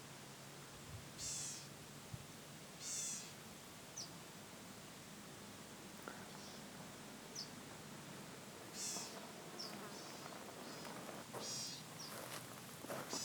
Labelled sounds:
Black-capped Gnatcatcher (Polioptila nigriceps)
- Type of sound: call
- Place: Green Valley, Pima, Arizona, United States
- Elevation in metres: 1200
- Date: 2014-02-20 11:30